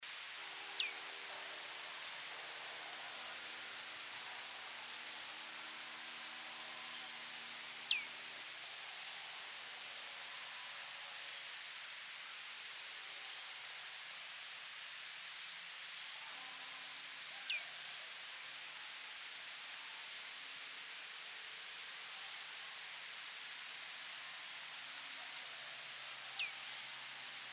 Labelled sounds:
Fire-eyed Diucon (Pyrope pyrope)
- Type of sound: call
- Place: Parque Nacional La Campana, sector Granizo, Olmué, Quillota, Valparaiso, Chile
- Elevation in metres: 400
- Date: 2022-07-08 14:10
- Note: DCB 844-14